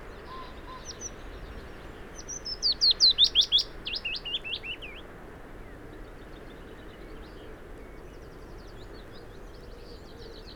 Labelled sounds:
Willow Warbler (Phylloscopus trochilus)
- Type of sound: song